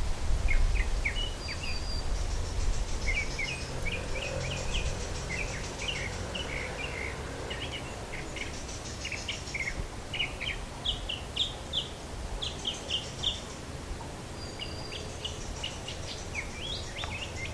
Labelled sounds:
Tropical Mockingbird (Mimus gilvus)
- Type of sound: song
- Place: Villa Serena, Ticuantepe, Managua, Nicaragua
- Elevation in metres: 260
- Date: 2015-08-25 11:00
- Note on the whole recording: Singing at middle level canopy. Semiopen area with scattered trees